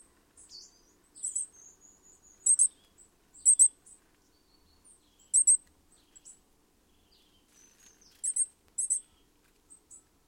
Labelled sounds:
European Crested Tit (Lophophanes cristatus)
- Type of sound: call
- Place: Grezzana, Verona, Veneto, Italy
- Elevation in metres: 850
- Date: 2015-02-07 11:00